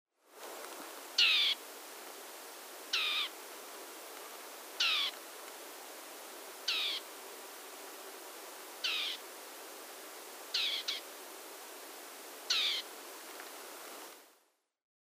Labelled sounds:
Dartford Warbler (Curruca undata)
- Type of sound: call
- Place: Roldán, Huesca, Spain
- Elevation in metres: 850
- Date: 2012-07-20 7:00